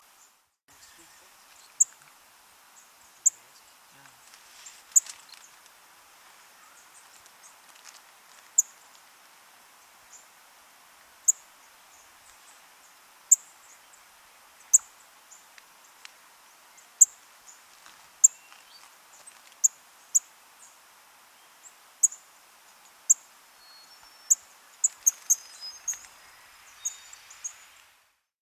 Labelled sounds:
Flame-faced Tanager (Tangara parzudakii)
- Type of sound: call
- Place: Abra Patricia road, San Martín, Peru
- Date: 2007-12-30 13:30
- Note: ID certainty 100%. (Archiv. tape 523 side A track 216 seq. A)